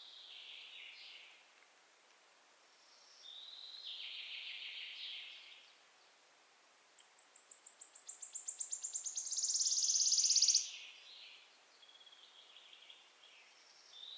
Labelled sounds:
Wood Warbler (Phylloscopus sibilatrix)
- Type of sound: song